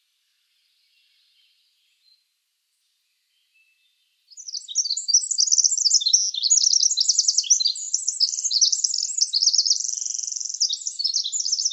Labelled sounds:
Pacific Wren (Troglodytes pacificus)
- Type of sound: song